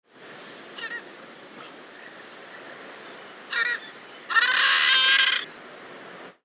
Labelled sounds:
Common Murre (Uria aalge)
- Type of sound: call
- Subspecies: aalge
- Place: Western Region, Iceland
- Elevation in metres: 20
- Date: 2017-08-04 18:00